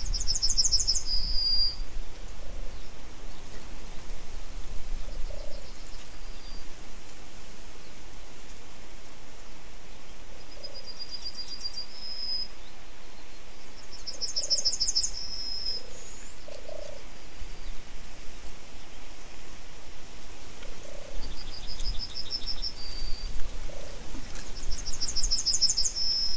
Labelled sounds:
Yellowhammer (Emberiza citrinella)
- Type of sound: song